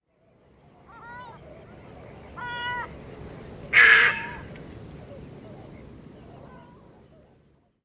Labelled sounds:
Little Egret (Egretta garzetta)
- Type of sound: call, flight call
- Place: Ebro Delta, Catalonia, Spain
- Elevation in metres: 0
- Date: 2020-01-05 17:00